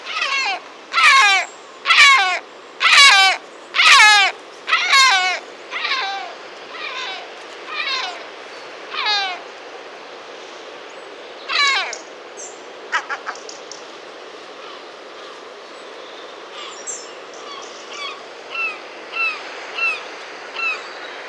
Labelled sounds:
Great Black-backed Gull (Larus marinus)
- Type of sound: flight call
- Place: Île-de-Sein, Finistère, Bretagne, France
- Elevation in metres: 0
- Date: 2019-10-06 09:00